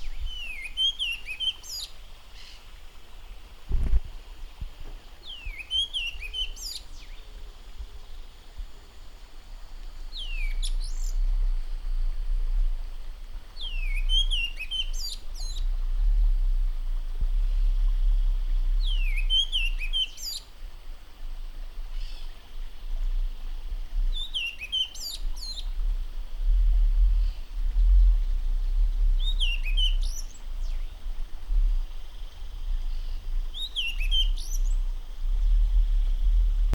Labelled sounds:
Chiguanco Thrush (Turdus chiguanco)
- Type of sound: song